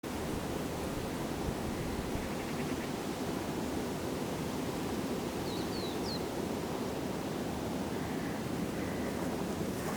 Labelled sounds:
Crested Lark (Galerida cristata)
- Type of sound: call
- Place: Kharabalinskiy rayon, Astrakhanskaya oblast', Russian Federation
- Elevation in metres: -20
- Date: 2016-10-15 08:00